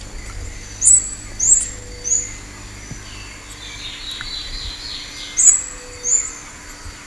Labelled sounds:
Bar-breasted Piculet (Picumnus aurifrons)
- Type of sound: drumming
- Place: Noel Kempff Mercado National Park, Flor de Oro, Bolivia
- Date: 2002-12-05 06:20